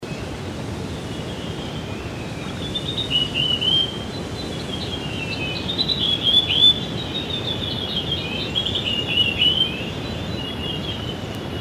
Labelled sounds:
Russet-crowned Warbler (Myiothlypis coronata)
- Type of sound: duet
- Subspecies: elata
- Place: AM Ecuador Carchi: Loma Laurel
- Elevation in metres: 2350
- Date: 1997-08-15